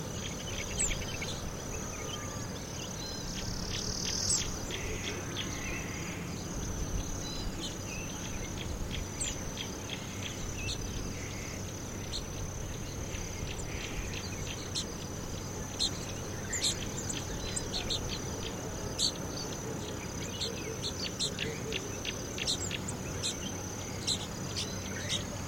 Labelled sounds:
Black-crowned Waxbill (Estrilda nonnula)
- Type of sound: alarm call, call
- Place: Lake Victoria Serena Resort, Kyadondo, Mpigi, Central Region, Uganda
- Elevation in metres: 1200
- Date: 2012-12-18 08:30
- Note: Small flock in long grass calling sii..siii.siii, with louder Bronze Mannikins calling more loudly nearby